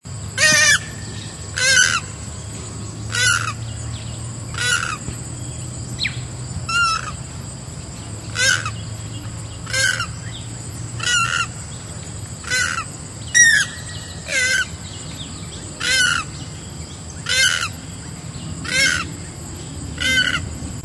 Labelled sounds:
Grey-headed Swamphen (Porphyrio poliocephalus)
- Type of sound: alarm call
- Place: Tambon Pa Tan, Amphoe Mae Tha, Chang Wat Lampang, Thailand
- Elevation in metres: 240
- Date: 2017-08-12 10:30